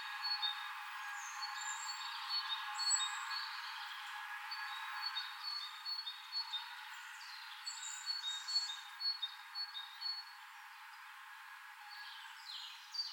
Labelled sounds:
Great Tit (Parus major)
- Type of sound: call